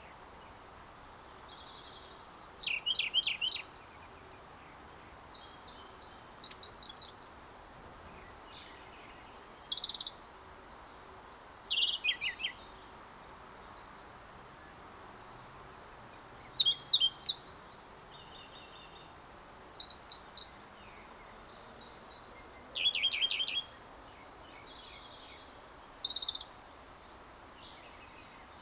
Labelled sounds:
Siberian Blue Robin (Larvivora cyane)
- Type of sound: song